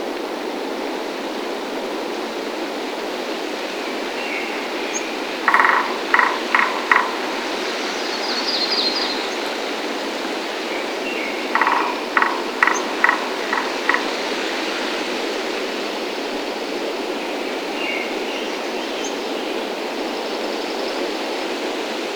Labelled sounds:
Williamson's Sapsucker (Sphyrapicus thyroideus)
- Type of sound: drumming